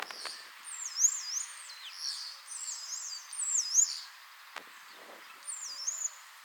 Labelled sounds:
Common Starling (Sturnus vulgaris)
- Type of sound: song
- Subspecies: vulgaris
- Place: Puilboreau, La Rochelle, Charente-Maritime, Nouvelle-Aquitaine, France
- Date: 2016-03-28 07:20